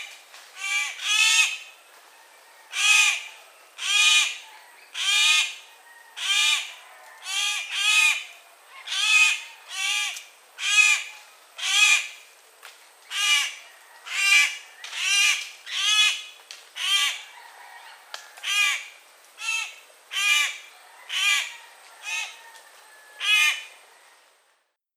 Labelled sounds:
Black-chested Jay (Cyanocorax affinis)
- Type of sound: call